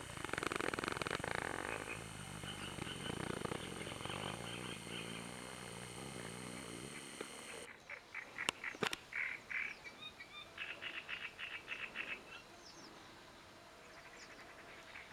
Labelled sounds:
Great Reed Warbler (Acrocephalus arundinaceus)
- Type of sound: song